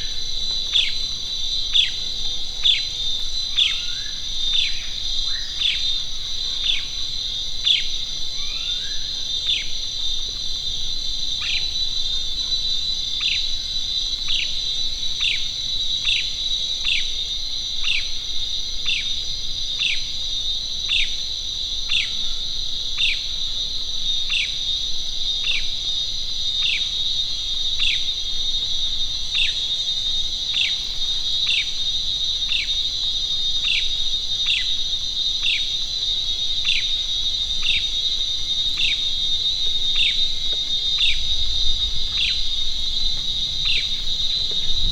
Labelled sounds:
Boat-billed Flycatcher (Megarynchus pitangua)
- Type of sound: dawn song